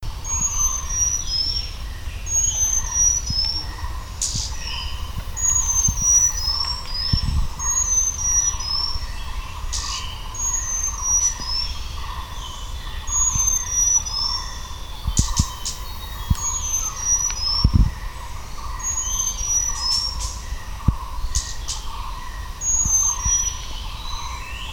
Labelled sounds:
Rufous-browed Flycatcher (Anthipes solitaris)
- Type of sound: song
- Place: Maxwell Trail, Fraser's Hill, Malaysia
- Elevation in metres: 1200
- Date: 2019-06-19 13:15